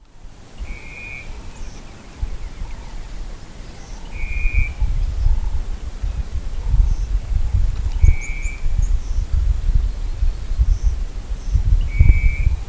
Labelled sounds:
Brubru (Nilaus afer)
- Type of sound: song
- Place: Masuku Lodge, Choma, Southern, Zambia
- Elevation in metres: 1200
- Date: 2013-03-05 11:45
- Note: Either sp. nigritemporalis or brubru here